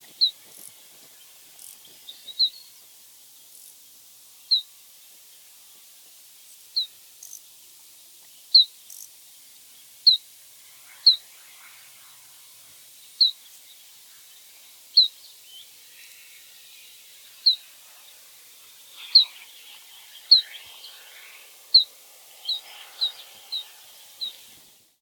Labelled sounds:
Chestnut-breasted Mannikin (Lonchura castaneothorax)
- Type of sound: call
- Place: Pitt Town Lagoon, New South Wales, Australia
- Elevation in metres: 0
- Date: 2017-12-16 12:30
- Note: Single note calls by individual in reed beds